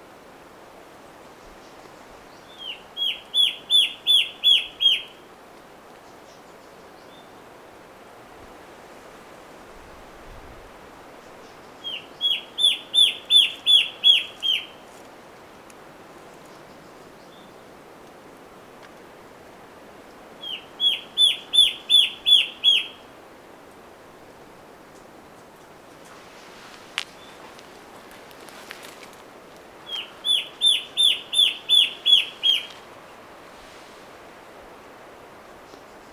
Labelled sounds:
Slender Antbird (Rhopornis ardesiacus)
- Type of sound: song